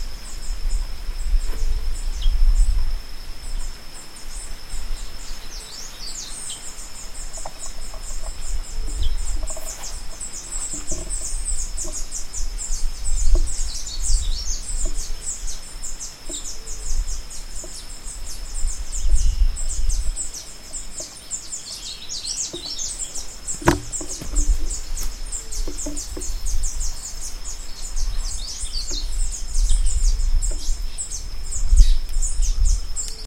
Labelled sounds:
Chestnut-capped Warbler (Basileuterus delattrii)
- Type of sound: song